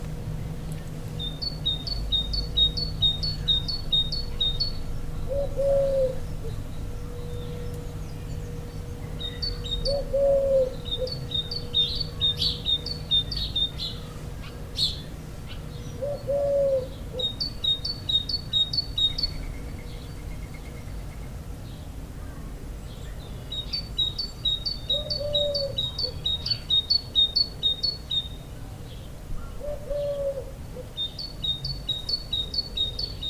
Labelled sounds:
Great Tit (Parus major)
- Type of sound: call
- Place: Roosendaal, Roosendaal, Noord-Brabant, Netherlands
- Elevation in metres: 10
- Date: 2021-03-31 19:31